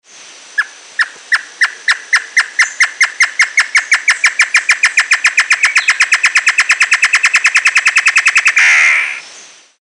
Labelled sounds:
Great Antshrike (Taraba major)
- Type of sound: song
- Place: Rio Guaycuru, Chaco, Argentina
- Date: 2000-08-21